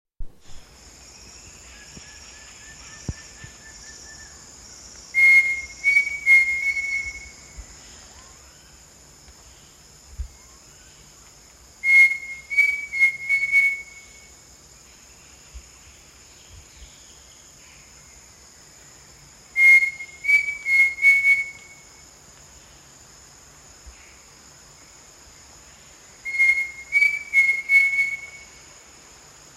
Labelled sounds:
Pavonine Cuckoo (Dromococcyx pavoninus)
- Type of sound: song
- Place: Cocha Cashu, Madre de Dios, Peru
- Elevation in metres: 250
- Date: 2003-04-14